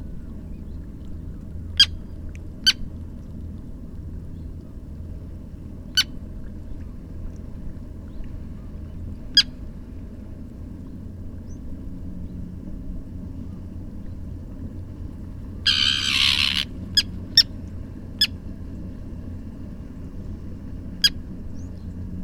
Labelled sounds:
Common Tern (Sterna hirundo)
- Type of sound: call